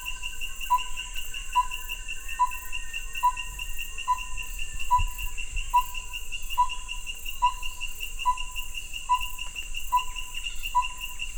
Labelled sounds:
Red-rumped Tinkerbird (Pogoniulus atroflavus)
- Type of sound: song